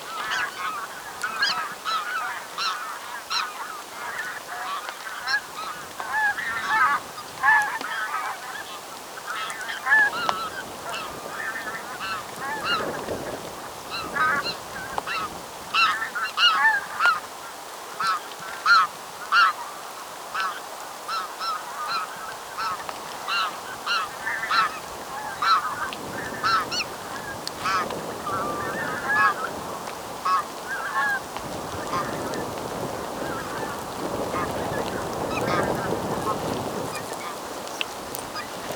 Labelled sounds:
Pink-footed Goose (Anser brachyrhynchus)
- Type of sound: alarm call
- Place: Eastern Region, Iceland
- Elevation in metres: 440
- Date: 2018-08-02 09:00